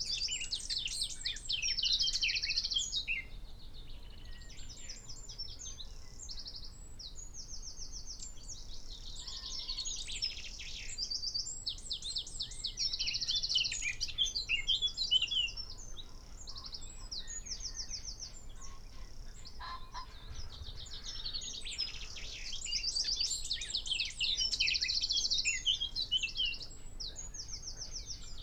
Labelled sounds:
Eurasian Blackcap (Sylvia atricapilla)
- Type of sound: song